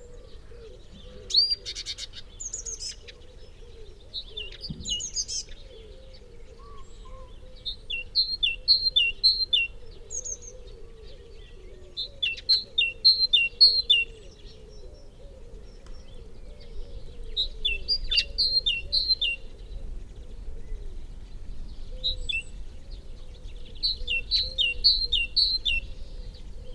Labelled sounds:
Great Tit (Parus major)
- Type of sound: call